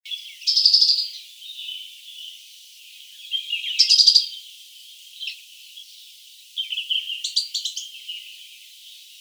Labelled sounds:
Mauritius Olive White-eye (Zosterops chloronothos)
- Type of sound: song
- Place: Black River Gorge National Park, Bassin Blanc, Mauritius
- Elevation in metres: 480
- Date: 2012-11-20